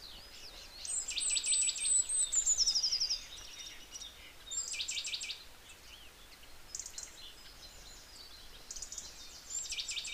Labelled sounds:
Great Tit (Parus major)
- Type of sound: call